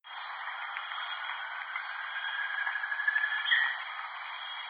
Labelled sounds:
Greyish Mourner (Rhytipterna simplex)
- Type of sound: song
- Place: Cristalino Jungle Lodge, MT, Brazil
- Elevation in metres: 260
- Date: 2017-09-03 08:30